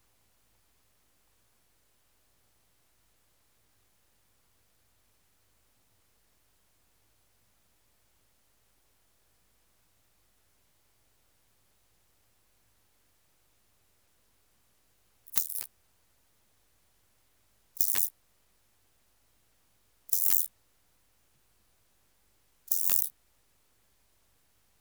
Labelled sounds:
Lesser Marsh Grasshopper (Chorthippus albomarginatus)
- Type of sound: calling song